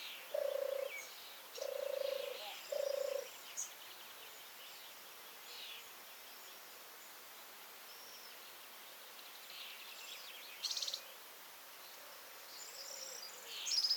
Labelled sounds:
European Turtle Dove (Streptopelia turtur)
- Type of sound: song